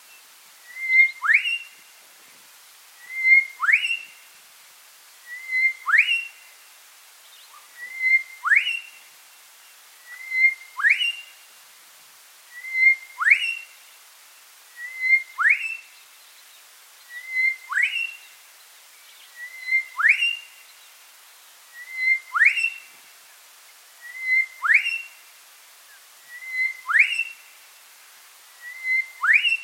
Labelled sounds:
Southern Boubou (Laniarius ferrugineus)
- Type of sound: duet